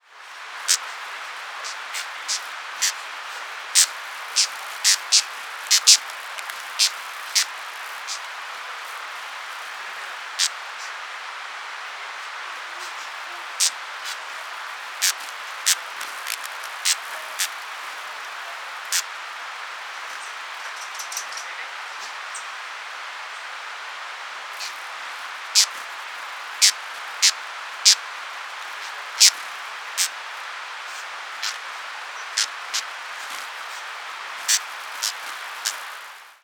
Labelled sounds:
Talamanca Hummingbird (Eugenes spectabilis)
- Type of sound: call
- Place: Cerro Punta, Chiriqui province, Panama
- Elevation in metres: 1700
- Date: 2010-03-08 14:15
- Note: flight calls of spectabilis subspecies visiting a feeder. Very different than calls of nominate subspecies, which is not too surprising since they look rather different in structure and coloration too